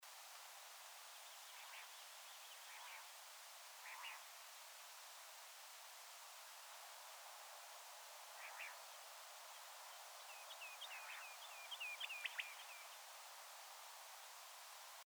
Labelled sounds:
Common Quail (Coturnix coturnix)
- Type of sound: call, flight call
- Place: Mulderskop-Zuid - Molenhoek, Netherlands
- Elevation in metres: 40
- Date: 2018-05-26 01:34